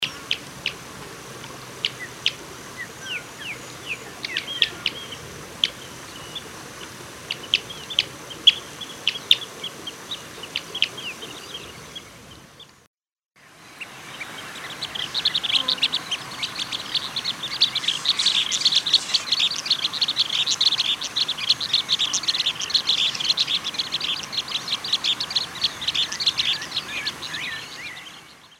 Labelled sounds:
Collared Plover (Charadrius collaris)
- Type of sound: call, song in duet
- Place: Maraú, BA. Campinho, Brazil
- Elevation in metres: 0
- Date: 2001-01-20 09:07